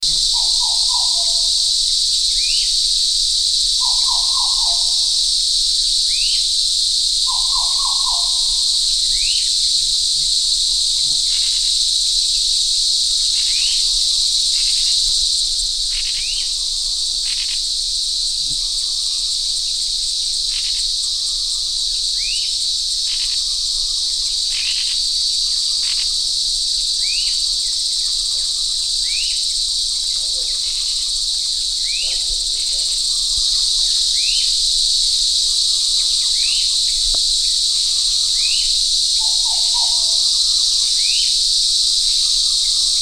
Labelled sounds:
Blue Vanga (Cyanolanius madagascarinus)
- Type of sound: call
- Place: Antanatsimanaja, Antsiranana Rural, Antsiranana Province, Madagascar
- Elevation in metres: 120
- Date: 2020-12-10 09:40
- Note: and thousands of cicadas